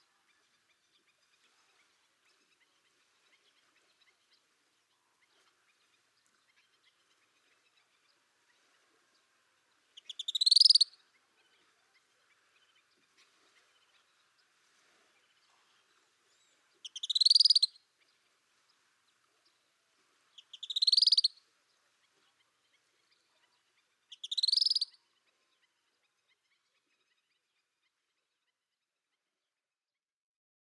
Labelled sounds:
Tropical Kingbird (Tyrannus melancholicus)
- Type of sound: song